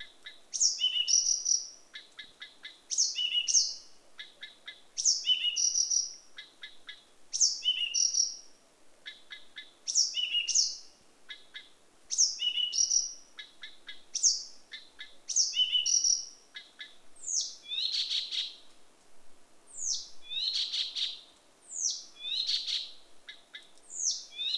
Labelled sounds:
Blyth's Reed Warbler (Acrocephalus dumetorum)